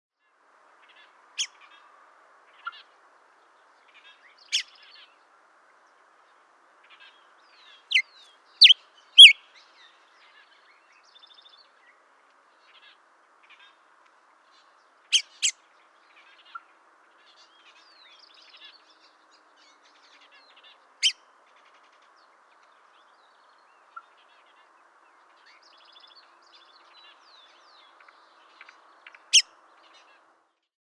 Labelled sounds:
Diuca Finch (Diuca diuca)
- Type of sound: call